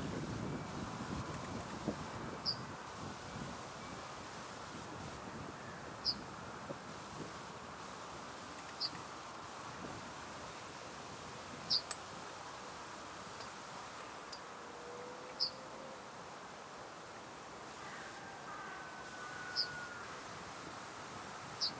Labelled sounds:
Yellowhammer (Emberiza citrinella)
- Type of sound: call